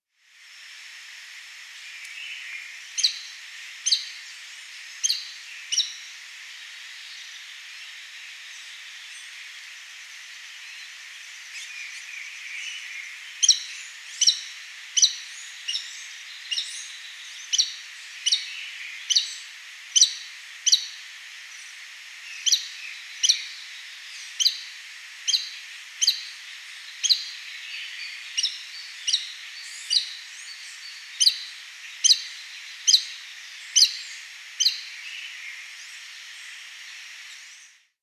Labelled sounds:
Many-banded Aracari (Pteroglossus pluricinctus)
- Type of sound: call
- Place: Barinitas area, Barinas, Venezuela
- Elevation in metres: 500
- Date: 2007-08-11 07:00
- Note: ID certainty 100%. (Archiv. tape 511 side A track 100 seq. A)